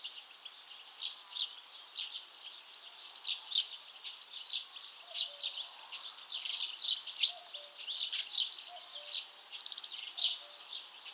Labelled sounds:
Eurasian Tree Sparrow (Passer montanus)